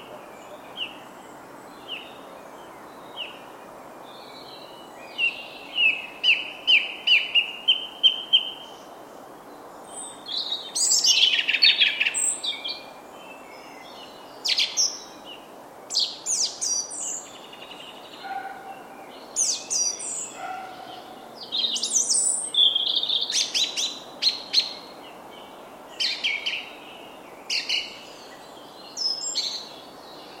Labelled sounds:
Song Thrush (Turdus philomelos)
- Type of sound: song